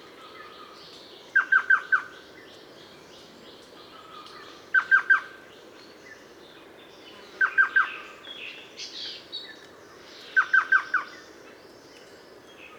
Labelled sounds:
Orange-breasted Trogon (Harpactes oreskios)
- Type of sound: song